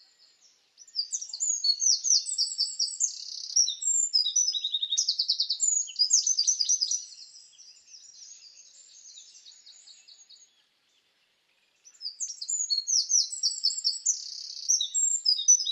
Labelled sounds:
Eurasian Wren (Troglodytes troglodytes)
- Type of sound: song